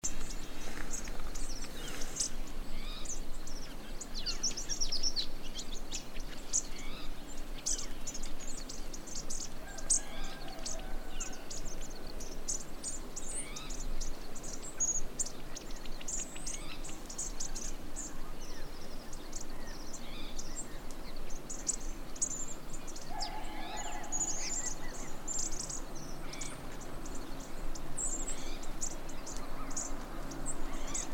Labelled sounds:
American Bushtit (Psaltriparus minimus)
- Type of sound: call
- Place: Pedder Bay, Metchosin, Vancouver Island, BC, Canada
- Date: 2012-09-22 07:14